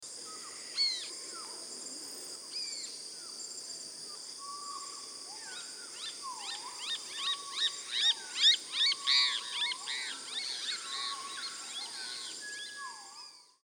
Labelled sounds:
Moustached Treeswift (Hemiprocne mystacea)
- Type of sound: call
- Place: Waigeo, Raja Ampat Islands, West Papua, Indonesia
- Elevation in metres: 750
- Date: 2014-12-26 18:21